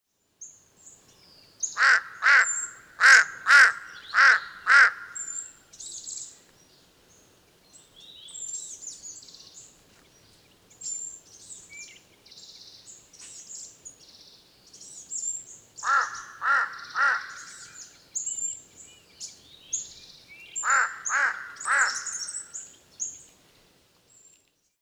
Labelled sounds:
Large-billed Crow (Corvus macrorhynchos)